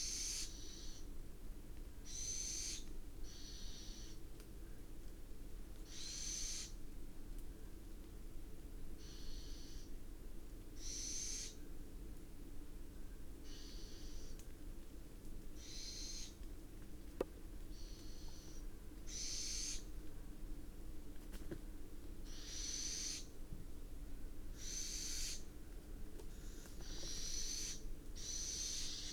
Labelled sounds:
Little Owl (Athene noctua)
- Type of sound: call